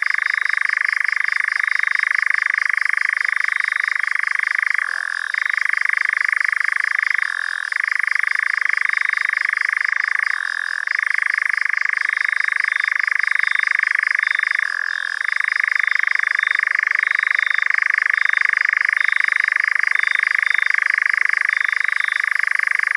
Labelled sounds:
European Nightjar (Caprimulgus europaeus)
- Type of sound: song